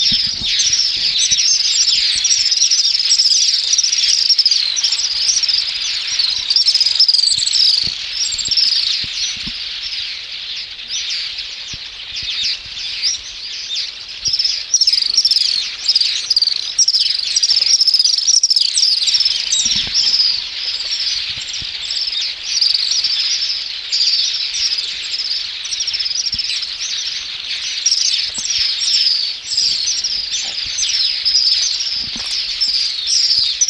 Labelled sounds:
South African Cliff Swallow (Petrochelidon spilodera)
- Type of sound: call